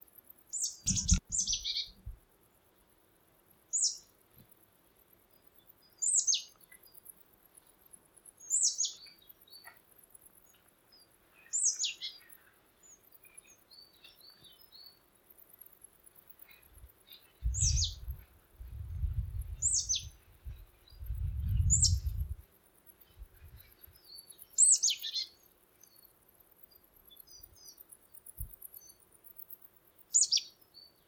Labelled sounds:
Marsh Tit (Poecile palustris)
- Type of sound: call
- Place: Paisco Loveno, Province of Brescia, Lombardy, Italy
- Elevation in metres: 1400
- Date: 2022-09-23 11:00